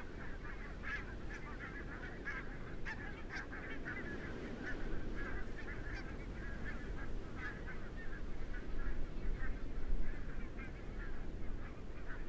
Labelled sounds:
Barnacle Goose (Branta leucopsis)